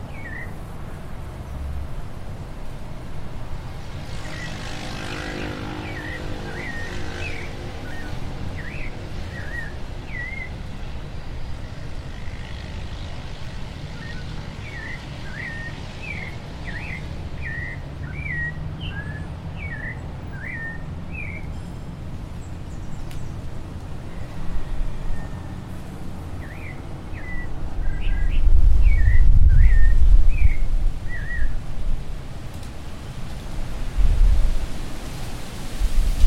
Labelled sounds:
Spectacled Thrush (Turdus nudigenis)
- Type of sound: song